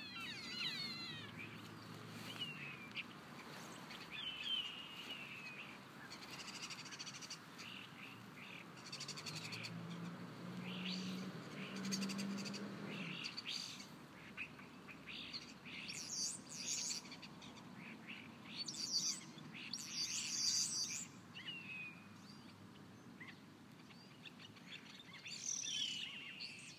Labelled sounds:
Common Starling (Sturnus vulgaris)